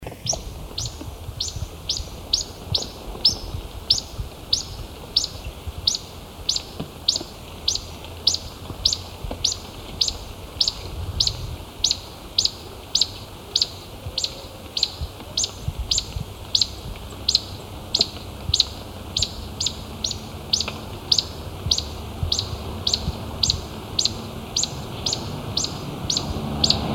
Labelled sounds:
Rufous Wren (Cinnycerthia unirufa)
- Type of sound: call
- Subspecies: unibrunnea
- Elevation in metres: 2000
- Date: 2002-07-14 18:20